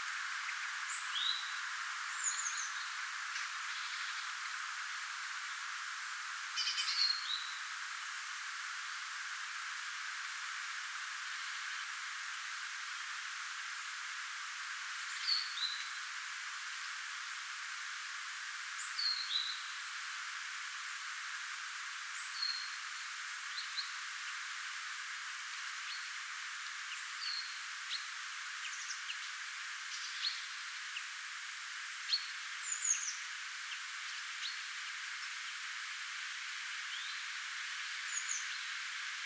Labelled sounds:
Great Tit (Parus major)
- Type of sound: call